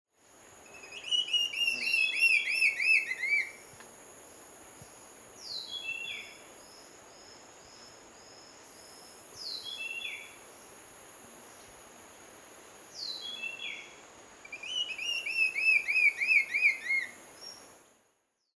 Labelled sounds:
Brown-billed Scythebill (Campylorhamphus pusillus)
- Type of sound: song
- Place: Trail to the Rio Mira 4 km. west of Alto Tambo, Esmeraldas, Ecuador
- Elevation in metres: 675
- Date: 2008-04-16 13:15